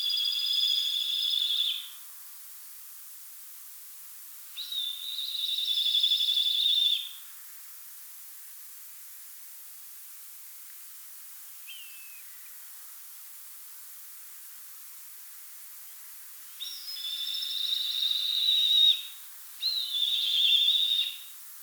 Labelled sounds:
Black Kite (Milvus migrans)